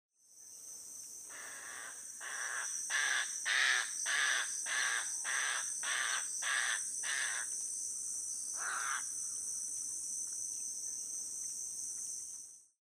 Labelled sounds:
Little Blue Heron (Egretta caerulea)
- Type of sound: flight call
- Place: River Lakes Conservation Area near Viera, Brevard Co, Florida, United States
- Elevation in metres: 0
- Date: 2015-09-12 07:43
- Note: flying out of small marshy area disturbed by me walking by nearby trail